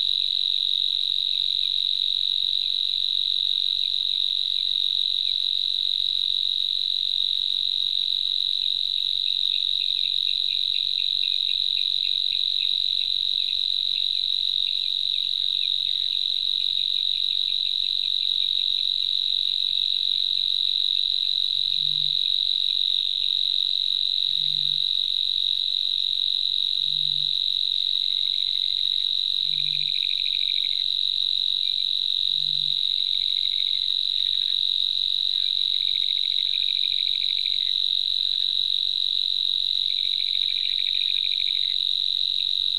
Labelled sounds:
Savi's Warbler (Locustella luscinioides)
- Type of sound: song